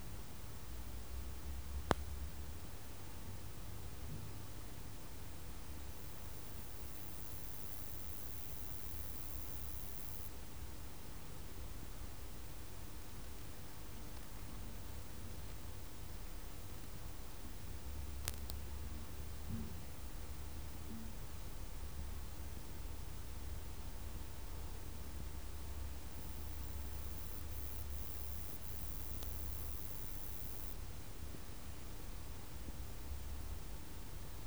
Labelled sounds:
Whitish Meadow Katydid (Conocephalus albescens)
- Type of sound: calling song
- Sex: male
- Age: adult
- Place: New South Wales, Sydney, Australia
- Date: 1983-01-17
- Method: studio recording
- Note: Filename: coal8202_125.wav; light: position-detection lamp?; recorder: Racal; microphone: B&K 1/2 (oder 1/4?); tape no.: R82-5; Tier in Drosophila-Glas singend